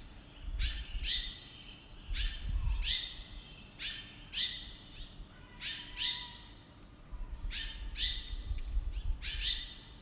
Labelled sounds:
Austral Thrush (Turdus falcklandii)